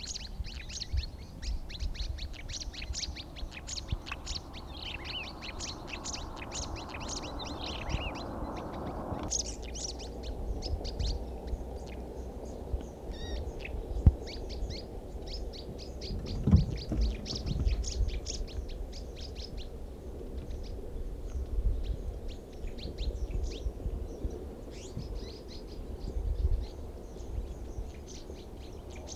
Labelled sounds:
Levaillant's Cisticola (Cisticola tinniens)
- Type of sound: call